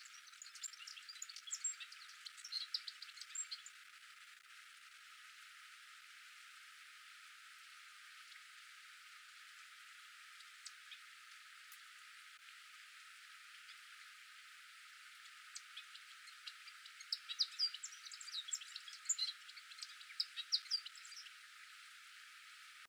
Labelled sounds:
Golden-rumped Euphonia (Chlorophonia cyanocephala)
- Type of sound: song